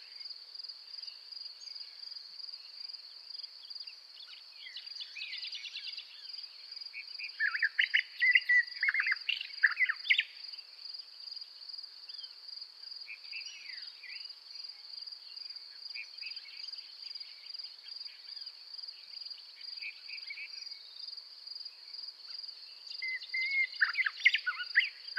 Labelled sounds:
Curve-billed Thrasher (Toxostoma curvirostre)
- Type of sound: song